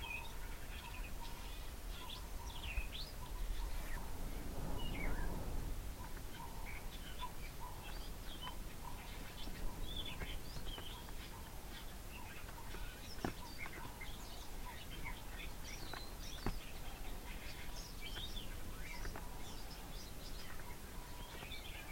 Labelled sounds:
Mocking Cliff Chat (Thamnolaea cinnamomeiventris)
- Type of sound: song